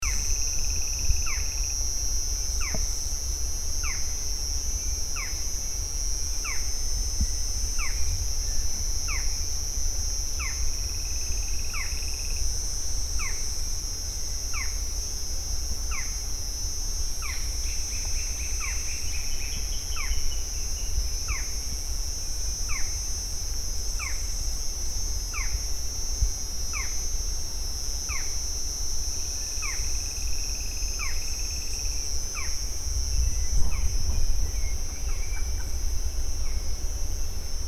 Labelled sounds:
Barred Forest Falcon (Micrastur ruficollis)
- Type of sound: song
- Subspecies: ruficollis
- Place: Forestal Belga (Cruce Caballero), San Pedro, Misiones, Argentina
- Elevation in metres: 420
- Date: 2019-10-10 18:30
- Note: BLL513-20 "AVES ARGENTINAS/AOP Inventario Fauna"